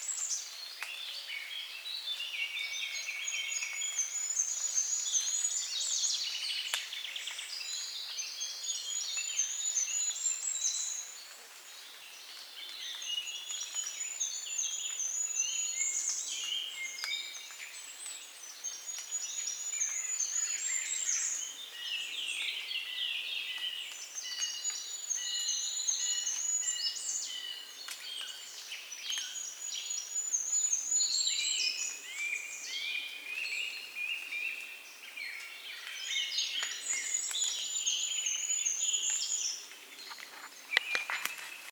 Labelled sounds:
Goldcrest (Regulus regulus)
- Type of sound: song